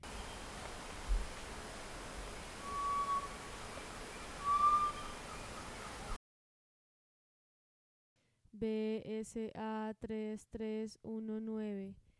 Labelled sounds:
White-throated Tinamou (Tinamus guttatus)
- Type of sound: song
- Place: PNN Chiribiquete, Solano, Caquetá, Colombia
- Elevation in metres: 350
- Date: 2000-11-01